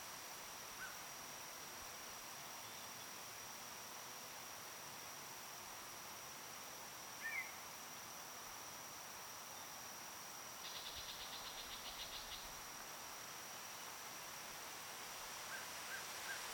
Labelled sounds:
Yellow-breasted Chat (Icteria virens)
- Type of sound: song